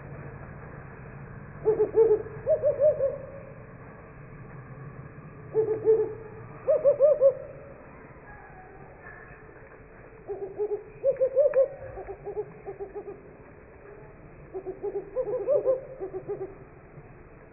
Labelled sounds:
Mottled Wood Owl (Strix ocellata)
- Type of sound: call